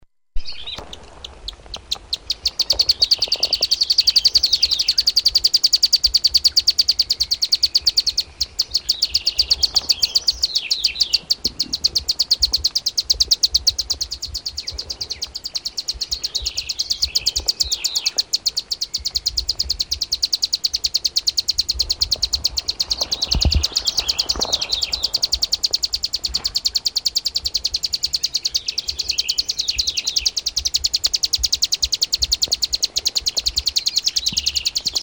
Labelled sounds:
Tawny Tit-Spinetail (Sylviorthorhynchus yanacensis)
- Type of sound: song
- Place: Laguna Queuñacocha, above Huilloc, Peru
- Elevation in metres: 4225
- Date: 2003-12-15 10:40